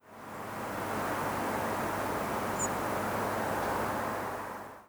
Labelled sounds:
European Robin (Erithacus rubecula)
- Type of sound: nocturnal flight call
- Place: Tartu, Tartu City, Tartu maakond, Estonia
- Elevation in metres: 70
- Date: 2019-09-17 22:00